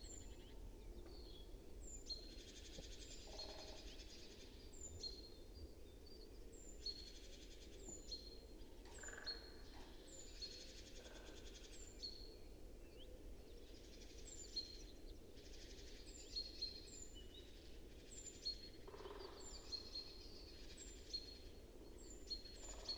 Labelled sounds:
Great Spotted Woodpecker (Dendrocopos major)
- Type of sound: drumming